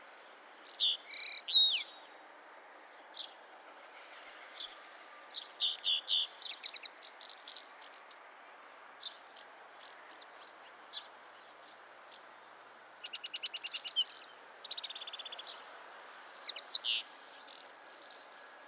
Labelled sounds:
Common Linnet (Linaria cannabina)
- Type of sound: song
- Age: adult
- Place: Poleski NP, Gmina Urszulin, Włodawa County, Lublin Voivodeship, Poland
- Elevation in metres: 170
- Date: 2023-07-19 07:00